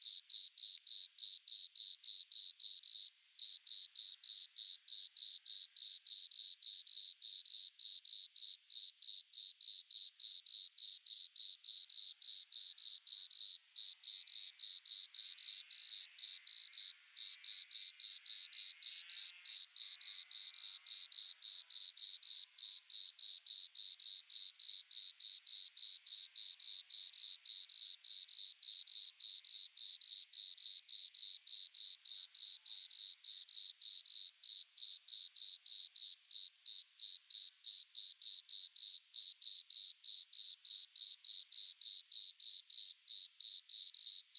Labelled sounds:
Eumodicogryllus bordigalensis
- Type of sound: calling song